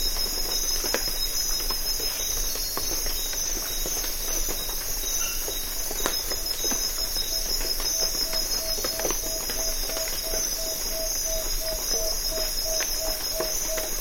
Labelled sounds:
Tawny-bellied Screech Owl (Megascops watsonii)
- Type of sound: song